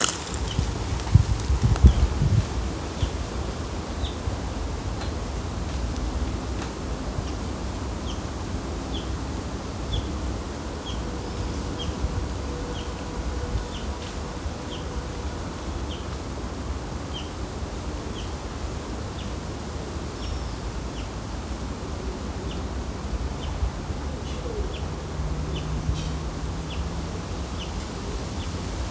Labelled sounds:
Guianan Tyrannulet (Zimmerius acer)
- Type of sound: call
- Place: RVS Mata do Buraquinho, João Pessoa, Paraíba, Brazil
- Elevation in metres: 20
- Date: 2017-10-06 11:43
- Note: This individual located in the canopy of the tree, on the edge of the forest